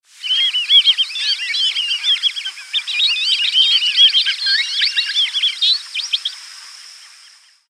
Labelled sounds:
Black-bellied Whistling Duck (Dendrocygna autumnalis)
- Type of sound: song
- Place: Transpantaneira, Santa Rosa, MT, Brazil
- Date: 1992-07-08